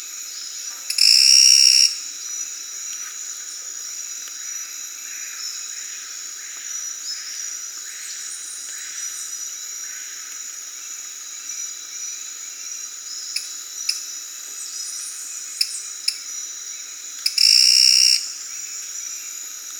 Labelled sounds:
Snethlage's Tody-Tyrant (Hemitriccus minor)
- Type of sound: song
- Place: Portel, state of Pará., Brazil
- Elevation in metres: 70
- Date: 2021-09-16 07:00